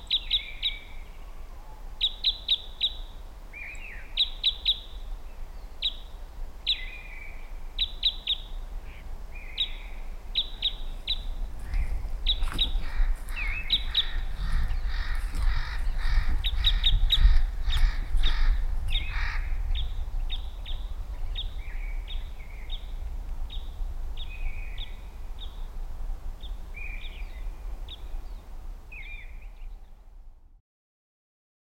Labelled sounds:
Red Crossbill (Loxia curvirostra)
- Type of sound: flight call